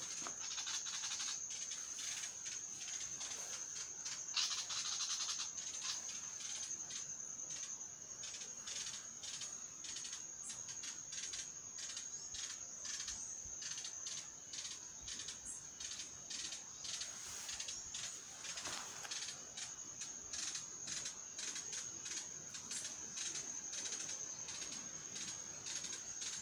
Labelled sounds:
Bay Wren (Cantorchilus nigricapillus)
- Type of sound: call